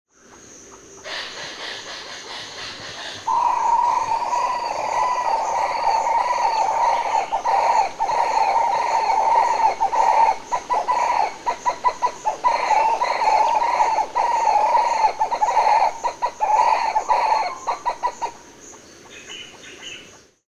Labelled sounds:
Violet Turaco (Tauraco violaceus)
- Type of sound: song
- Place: Farasutu Forest, Gambia
- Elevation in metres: 10
- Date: 2018-06-20 09:15